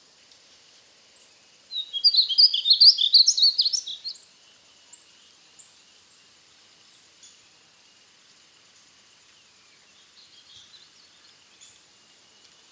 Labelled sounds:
Painted Bunting (Passerina ciris)
- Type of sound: song